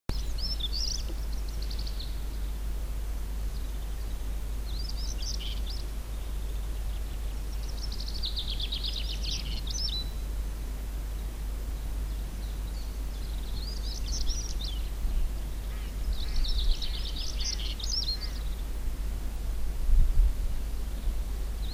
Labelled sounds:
European Stonechat (Saxicola rubicola)
- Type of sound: song
- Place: Parentis-en-Born, Landes forest, Aquitaine, France
- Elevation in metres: 40
- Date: 2016-03-21 11:30
- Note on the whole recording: Bird singing loudly while perched on wire above the track, and then, flying to the top of young pine